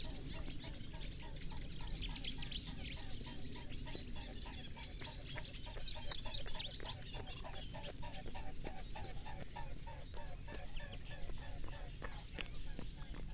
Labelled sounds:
Mute Swan (Cygnus olor)
- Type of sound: wing beats
- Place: Mendip District (near Westhay), Somerset, England, United Kingdom
- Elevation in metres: 0
- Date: 2017-05-14 07:47
- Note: Mute swan wingbeats ... not filtered ... parabolic ... background noise ... birds in flight ... and a jogger trying to keep up ..?